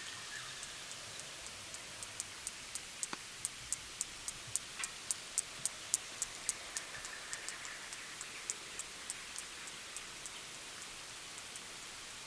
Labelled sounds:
Common Noctule (Nyctalus noctula)